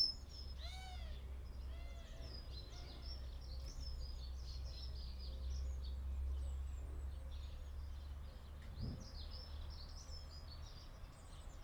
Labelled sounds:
Dunnock (Prunella modularis)
- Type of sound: song